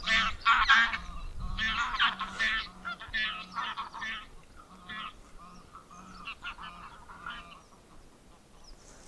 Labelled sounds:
Greylag Goose (Anser anser)
- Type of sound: call, flight call
- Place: Waniewo, Narew National Park, Podlaskie Voivodeship, Poland
- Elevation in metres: 110
- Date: 2021-04-13 09:30